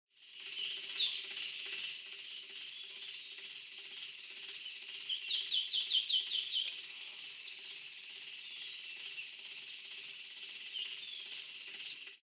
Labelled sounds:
Greenish Warbler (Phylloscopus trochiloides)